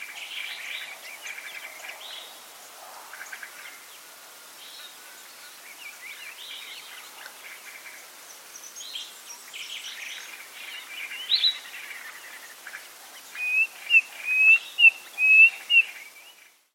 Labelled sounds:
Klaas's Cuckoo (Chrysococcyx klaas)
- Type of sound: song